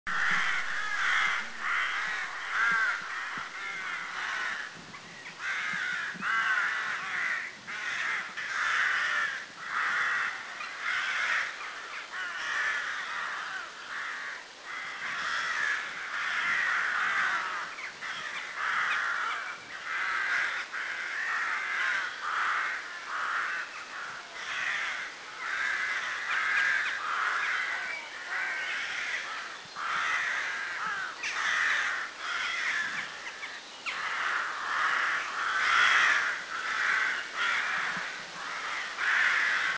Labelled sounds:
Rook (Corvus frugilegus)
- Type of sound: call
- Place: Viersel, Antwerp, Flanders, Belgium
- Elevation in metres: 10
- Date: 2010-05-15 08:00